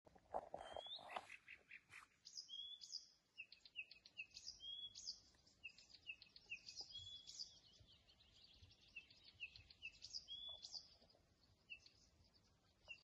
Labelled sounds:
Blyth's Reed Warbler (Acrocephalus dumetorum)
- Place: Älvdalen Municipality, Dalarnas län, Sweden
- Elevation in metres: 460
- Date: 2022-06-18 08:35